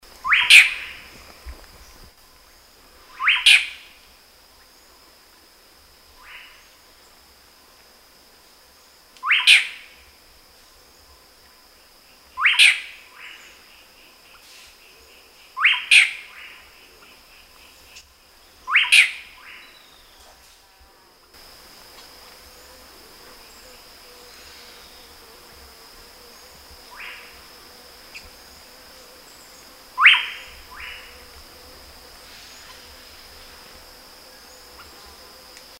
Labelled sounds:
Yellow-breasted Boubou (Laniarius atroflavus)
- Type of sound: duet, song
- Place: Mount Cameroon, Cameroon
- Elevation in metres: 1300
- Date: 2012-03-27
- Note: two birds in thick forest near camp one answering another pair